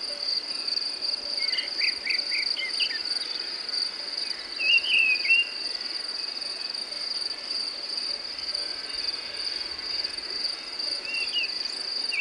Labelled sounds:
Mistle Thrush (Turdus viscivorus)
- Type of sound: song